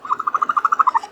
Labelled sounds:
Common Ostrich (Struthio camelus)
- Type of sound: call
- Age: juvenile
- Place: Valley Mills, Bosque County, Texas, United States
- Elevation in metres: 200
- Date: 2020-07-01 15:30